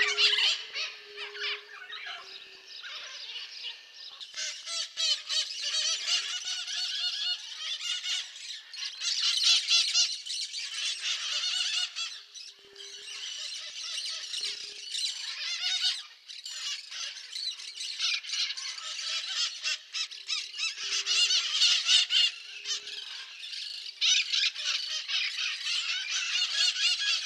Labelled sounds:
Mitred Parakeet (Psittacara mitratus)
- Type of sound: call